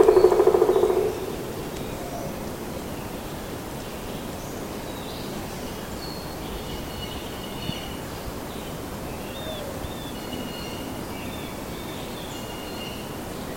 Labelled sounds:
Pileated Woodpecker (Dryocopus pileatus)
- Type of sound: drumming